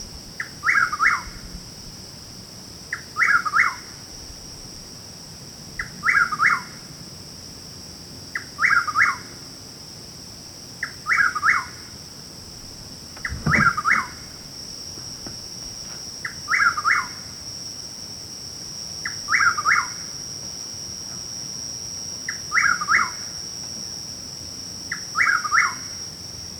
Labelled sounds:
Chuck-will's-widow (Antrostomus carolinensis)
- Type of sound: call